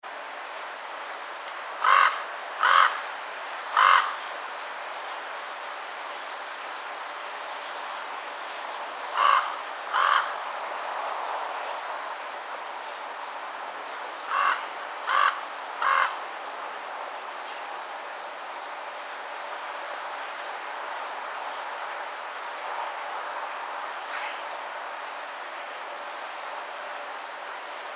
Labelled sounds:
Northern Raven (Corvus corax)
- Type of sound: call
- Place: McClellan Ranch Preserve, Santa Clara, California, United States
- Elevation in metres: 100
- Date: 2012-09-09 15:08